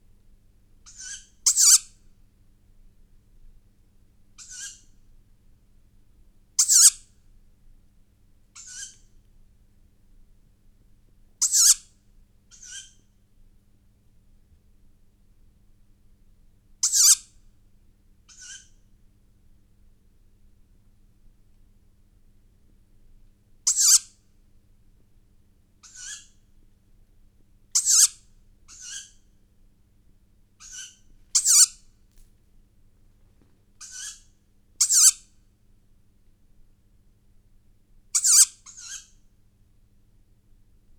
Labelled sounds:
Tawny Owl (Strix aluco)
- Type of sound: call